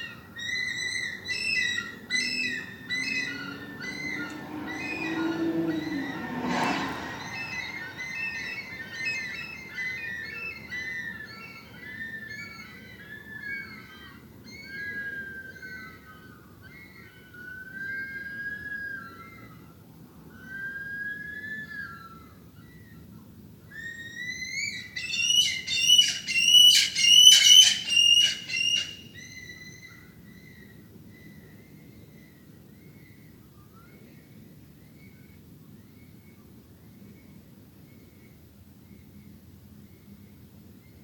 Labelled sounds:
Bush Stone-curlew (Burhinus grallarius)
- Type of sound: call